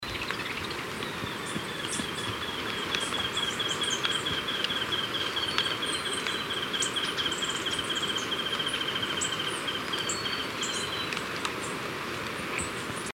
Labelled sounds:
Chusquea Tapaculo (Scytalopus parkeri)
- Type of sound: song
- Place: Loja: Cajanuma, Ecuador
- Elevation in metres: 2900
- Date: 1991-02-02 09:23
- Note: Tape ref. XVIIIA 160-163